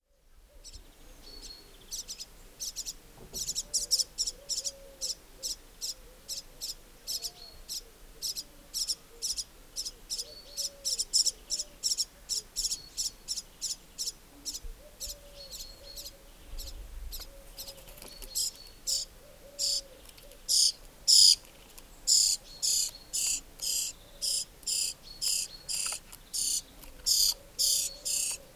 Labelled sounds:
Common Starling (Sturnus vulgaris)
- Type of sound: alarm call, call
- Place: Terrington St Clement, Norfolk, United Kingdom
- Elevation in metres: 0
- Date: 2019-07-05 14:00